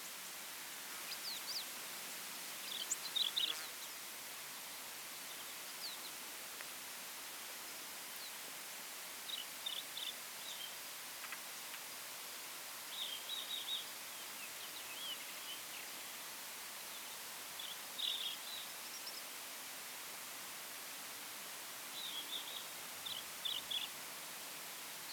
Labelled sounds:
Cape Rockjumper (Chaetops frenatus)